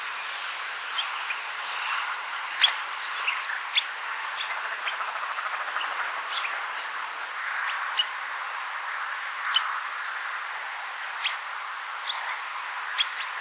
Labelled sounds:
Sanderling (Calidris alba)
- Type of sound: flight call
- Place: Hyères, Var, Provence-Alpes-Côte d'Azur, France
- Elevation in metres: 0
- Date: 2017-04-26 18:30